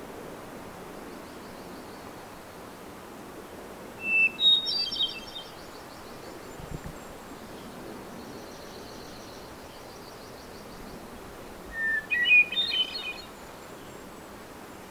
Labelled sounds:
Hermit Thrush (Catharus guttatus)
- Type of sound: song